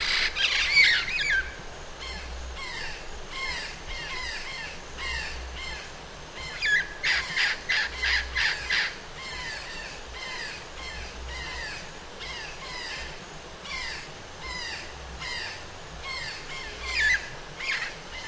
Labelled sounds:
Red-crowned Amazon (Amazona viridigenalis)
- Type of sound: song
- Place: Parque ecologico colonia la libertad Ciudad Victoria, Tamaulipas, Mexico
- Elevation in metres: 400
- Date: 2016-03-31 17:00